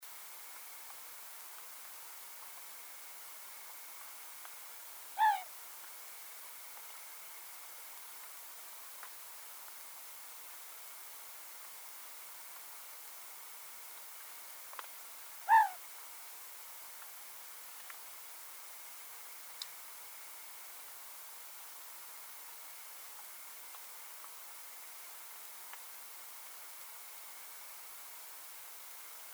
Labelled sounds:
Long-whiskered Owlet (Xenoglaux loweryi)
- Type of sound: song
- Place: Camp Runamok, Bosque de Proteccion Alto Mayo, San Martin, Peru
- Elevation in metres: 1700
- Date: 2002-08-03 05:30
- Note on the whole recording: This is the complete cut of the first verified recording of the voice of this species (a shorter excerpt of which is on XC62897). This bird had been kept in captivity, but free-flying in a tent, by our assistants at a satellite camp (away from this main camp), and it had developed the habit of calling every morning at 5:30. Once they alerted us of this bird and its vocalizing habits, I brought it to the main camp (so the elevation reported here is unnatural for the individual) and kept it in my tent overnight, turning on my cassette recorder at 5:30, and indeed it started to sing 'naturally' shortly thereafter. The first song on this cut was its first of the morning. The bird had sat still for several hours, then became restless, dropping to the floor of the tent (and once, landing on my face!), possibly trying to capture insects it heard under the tent material. Vocalizations ended at about 06:15 (with some playback, which may have solicited later vocalizing than would be natural). This bird was a male, and prepared as a specimen (MUSM)